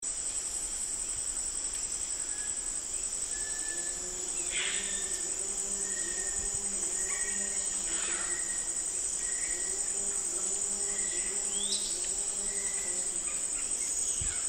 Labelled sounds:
Little Tinamou (Crypturellus soui)
- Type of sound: song
- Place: San Lorenzo, Loreto, Peru
- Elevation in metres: 160
- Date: 2013-06-09 15:30